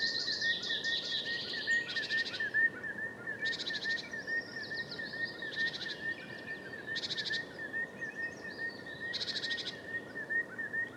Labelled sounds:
Common Greenshank (Tringa nebularia)
- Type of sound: song